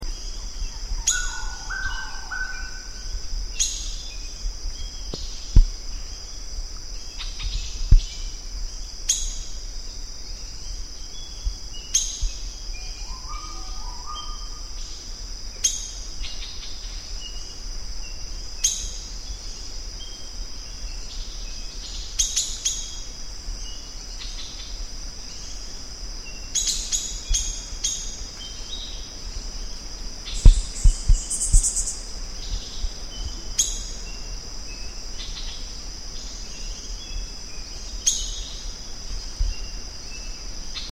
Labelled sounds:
Black Berrypecker (Melanocharis nigra)
- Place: FakFak Mountains, Papua, Indonesia
- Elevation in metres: 1000
- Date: 2009-06-26